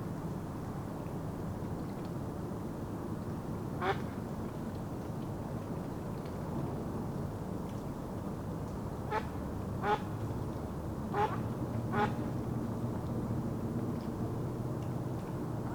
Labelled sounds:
Mallard (Anas platyrhynchos)
- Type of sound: call